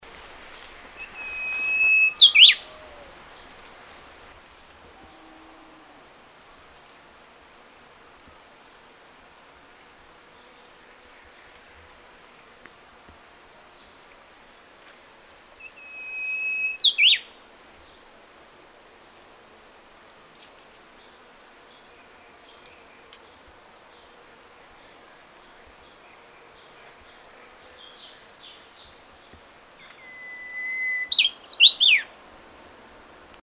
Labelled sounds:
Brown-flanked Bush Warbler (Horornis fortipes)
- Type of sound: song
- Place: Narphung, Trashigang, Bhutan
- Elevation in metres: 2100
- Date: 2012-11-21 13:00
- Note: Two birds moving through heavy brush next to a pathway below our campsite. Same birds as those in XC114832